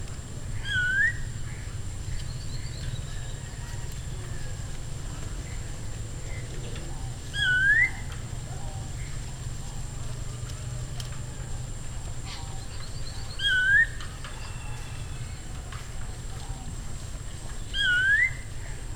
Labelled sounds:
Clay-colored Thrush (Turdus grayi)
- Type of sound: call
- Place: Pijijiapan, Chiapas, Mexico
- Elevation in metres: 0
- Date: 2017-09-06 12:30